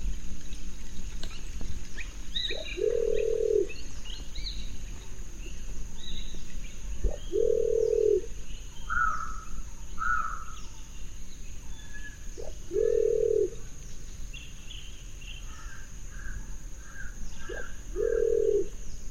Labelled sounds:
Green Imperial Pigeon (Ducula aenea)
- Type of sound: call